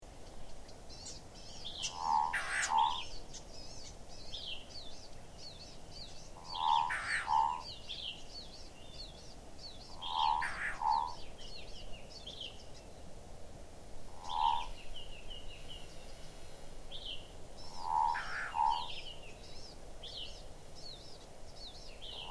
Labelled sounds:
East Coast Boubou (Laniarius sublacteus)
- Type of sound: duet, song
- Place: Tent with a view' lodge, Saadani, Tanzania
- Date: 2008-01-06